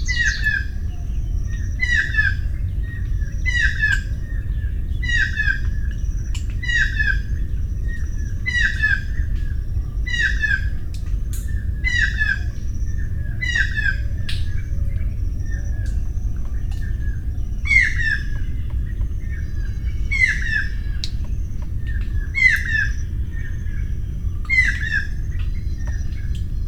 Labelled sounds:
Stork-billed Kingfisher (Pelargopsis capensis)
- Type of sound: call